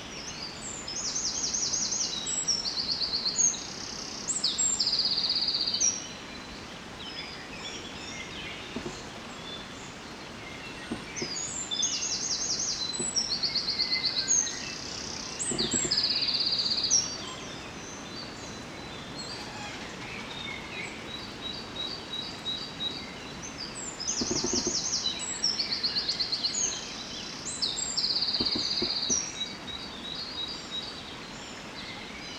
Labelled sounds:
Eurasian Wren (Troglodytes troglodytes)
- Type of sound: song